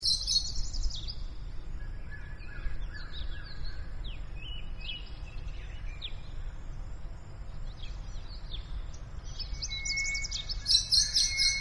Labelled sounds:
Meyer's Parrot (Poicephalus meyeri)
- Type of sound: call
- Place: Mapungubwe National Park, South Africa
- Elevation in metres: 515
- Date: 2011-01-24 11:00